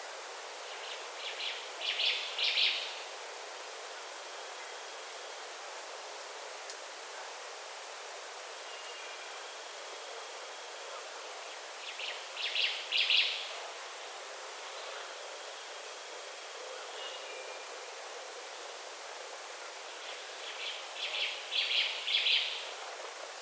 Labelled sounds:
Evergreen Forest Warbler (Bradypterus lopezi)
- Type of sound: song